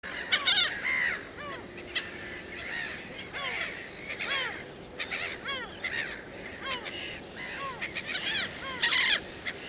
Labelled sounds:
Caspian Gull (Larus cachinnans)
- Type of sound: alarm call, call, flight call, "cou"- calls
- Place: Novocheboksarsk, gorod Novocheboksarsk, Chuvashia, Russian Federation
- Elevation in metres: 80
- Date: 2015-06-05 11:00